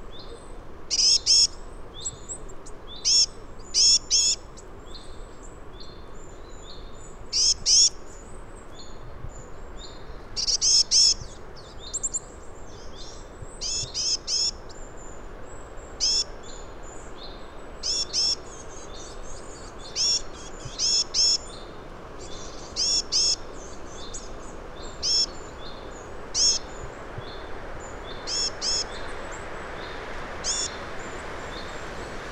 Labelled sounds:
Coal Tit (Periparus ater)
- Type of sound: call